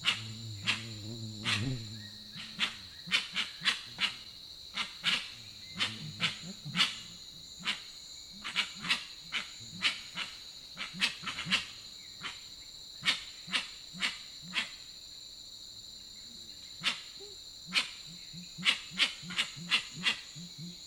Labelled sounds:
Grey-winged Trumpeter (Psophia crepitans)